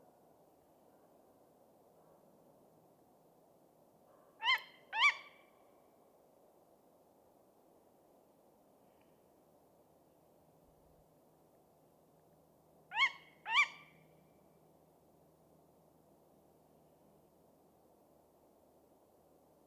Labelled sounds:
Tawny Owl (Strix aluco)
- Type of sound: call